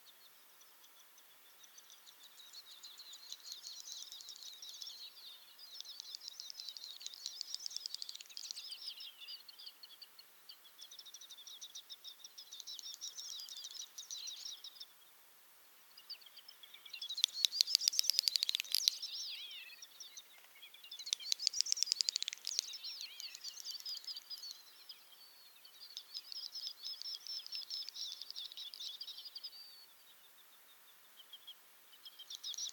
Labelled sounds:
Great Snipe (Gallinago media)
- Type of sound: song